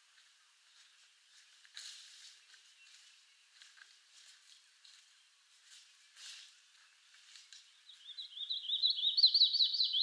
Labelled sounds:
Painted Whitestart (Myioborus pictus)
- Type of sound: song